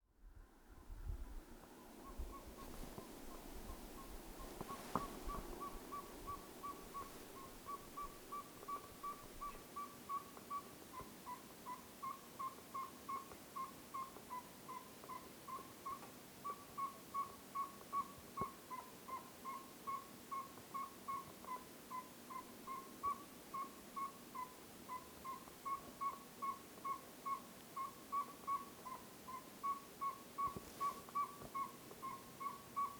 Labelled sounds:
Northern Saw-whet Owl (Aegolius acadicus)
- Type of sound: song
- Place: Fort Augustus Road, East Fanning Brook Road, Fanning Brook, Prince Edward Island, Canada
- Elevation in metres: 30
- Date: 2022-01-14 06:26